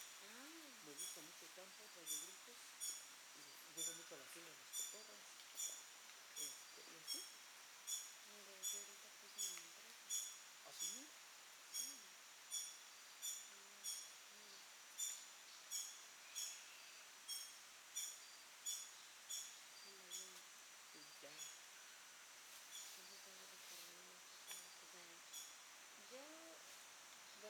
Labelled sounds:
Nava's Wren (Hylorchilus navai)
- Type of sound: call